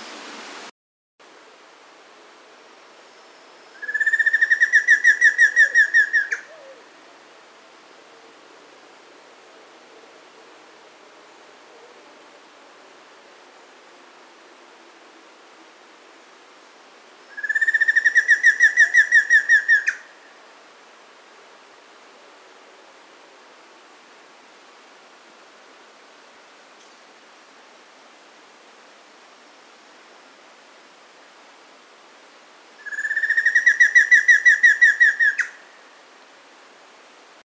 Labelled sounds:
Giant Antshrike (Batara cinerea)
- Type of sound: song